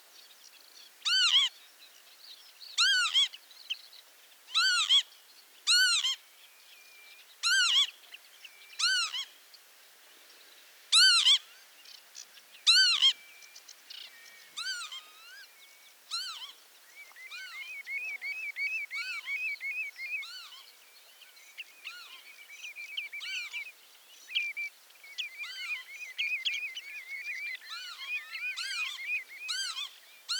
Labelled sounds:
Northern Lapwing (Vanellus vanellus)
- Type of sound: alarm call, flight call
- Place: Vorpommern-Greifswald (near Mesekenhagen), Mecklenburg-Vorpommern, Germany
- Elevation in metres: 0
- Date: 2021-06-14 19:50